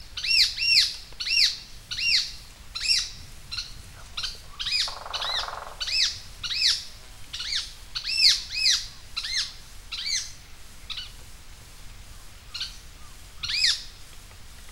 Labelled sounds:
White-collared Foliage-gleaner (Anabazenops fuscus)
- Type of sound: call
- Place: Intervales National Park, Sao Paulo, Brazil
- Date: 2004-08-04 16:30
- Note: ID certainty 100%. (Archiv. tape 330 side A track 14 seq. A)